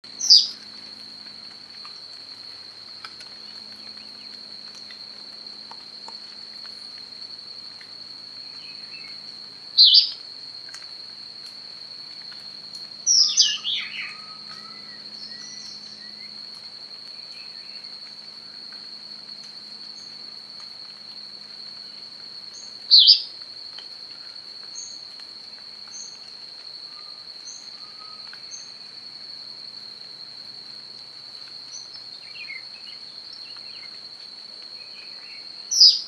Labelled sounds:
Greenish Elaenia (Myiopagis viridicata)
- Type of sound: song
- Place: Nerópolis, Goiás-Fundação Paulo de Tarso, Brazil
- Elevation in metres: 850
- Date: 2018-01-11 06:38